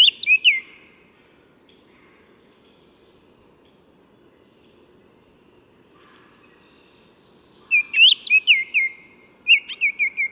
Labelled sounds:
Baltimore Oriole (Icterus galbula)
- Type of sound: song